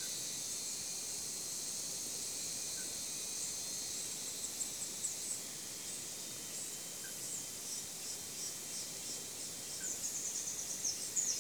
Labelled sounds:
Rufous-headed Tanager (Hemithraupis ruficapilla)
- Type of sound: subsong